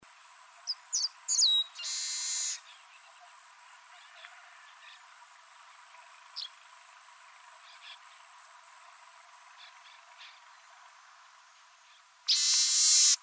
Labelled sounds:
Red-breasted Blackbird (Leistes militaris)
- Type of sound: song
- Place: Mouth of rio Nanay -Amazon river island, Peru
- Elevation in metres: 100
- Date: 2011-11-12
- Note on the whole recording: Males displaying in river island infront Iquitos